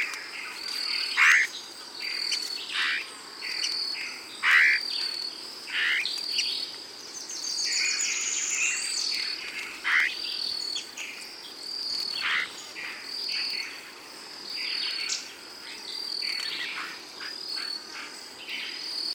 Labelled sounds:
Streak-capped Antwren (Terenura maculata)
- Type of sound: call